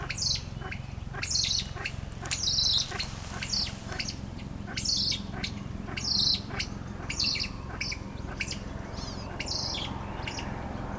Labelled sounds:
Kalij Pheasant (Lophura leucomelanos)
- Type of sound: alarm call
- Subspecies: hamiltonii
- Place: Palila mangagement area, W slope Mauna Kea, Hawai'i (Big Island), Hawaii, United States
- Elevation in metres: 2000
- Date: 2015-06-10 06:30
- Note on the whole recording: Female in tree that presumably flushed from ground (not observed)